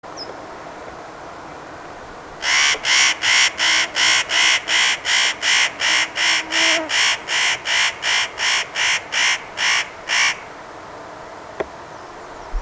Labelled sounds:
Spotted Nutcracker (Nucifraga caryocatactes)
- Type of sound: call
- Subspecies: macrorhynchos
- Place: Momskiy Natsional'nyy Ulus, Sakha Republic, Russian Federation
- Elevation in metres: 420
- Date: 2021-06-11 07:00